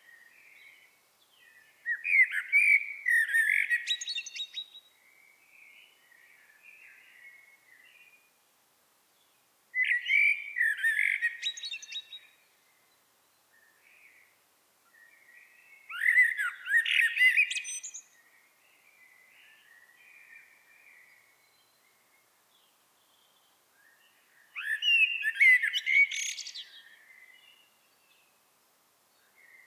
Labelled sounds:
Common Blackbird (Turdus merula)
- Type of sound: dawn song